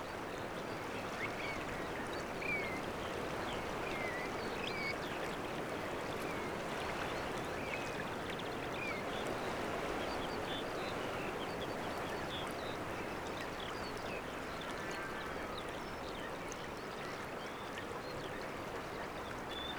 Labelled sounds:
Pied Avocet (Recurvirostra avosetta)
- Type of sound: call